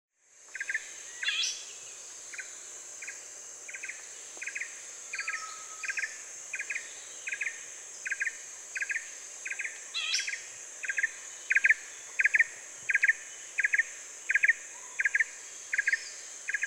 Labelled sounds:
Finsch's Bulbul (Iole finschii)
- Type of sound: call
- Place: Deremakot forest reserve, Sabah, Borneo, Malaysia
- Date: 2017-02-08 11:00
- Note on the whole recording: Both Charlotte's and Finsch's Bulbul were seen. ID based on similarity with other recordings